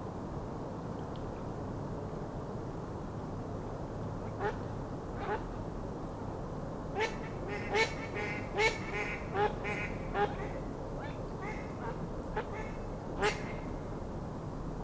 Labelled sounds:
Mallard (Anas platyrhynchos)
- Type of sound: call